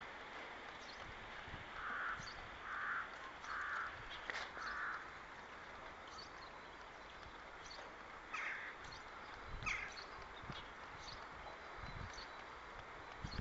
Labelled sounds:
Eurasian Tree Sparrow (Passer montanus)
- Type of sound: song
- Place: Cheboksary, Russian Federation
- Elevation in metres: 140
- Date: 2013-03-21 13:30